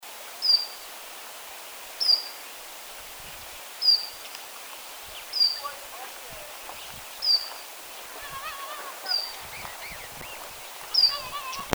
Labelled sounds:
Brown Rock Chat (Oenanthe fusca)
- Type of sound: call
- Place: Tal Chapar, Rajasthan, India
- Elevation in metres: 300
- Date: 2015-01-12 11:25